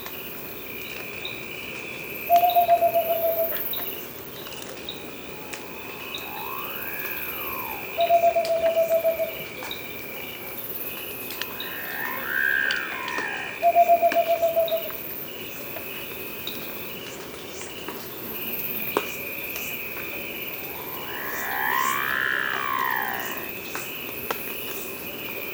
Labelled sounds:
Wattled Guan (Aburria aburri)
- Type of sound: song